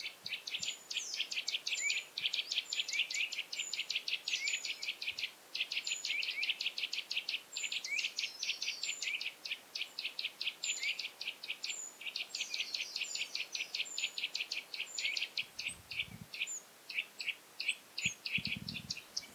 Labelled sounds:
Eurasian Nuthatch (Sitta europaea)